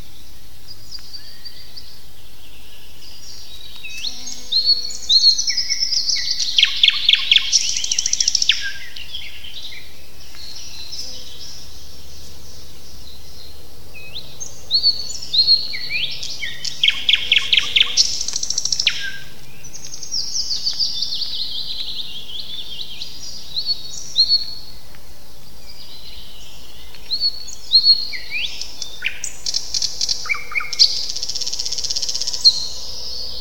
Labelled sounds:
Thrush Nightingale (Luscinia luscinia)
- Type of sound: song